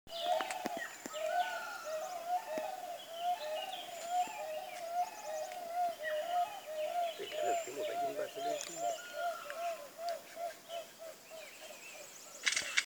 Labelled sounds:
Giant Ibis (Pseudibis gigantea)
- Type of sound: song
- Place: Pring Thum, Choam Ksant, Preah Vihear Province, Cambodia
- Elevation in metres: 70
- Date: 2013-03-17 05:29